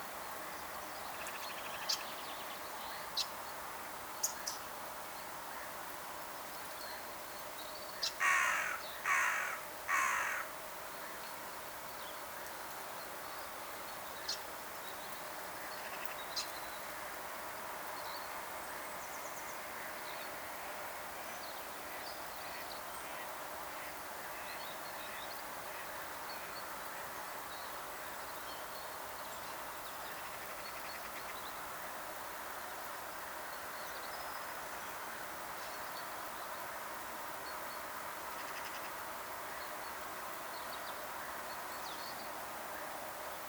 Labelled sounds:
Common Starling (Sturnus vulgaris)